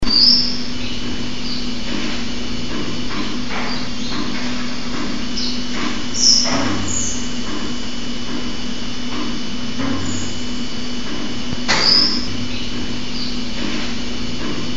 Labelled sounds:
Tawny-breasted Parrotfinch (Erythrura hyperythra)
- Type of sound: song
- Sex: male
- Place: ngantang, Malang, East Java, Indonesia
- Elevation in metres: 2100
- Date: 2013-12-15 20:00